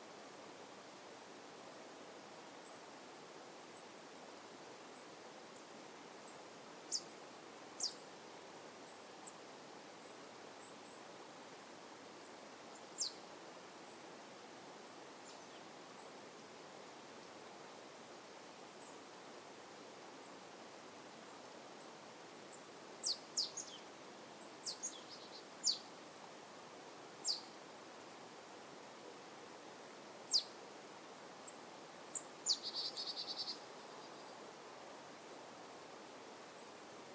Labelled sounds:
Marsh Tit (Poecile palustris)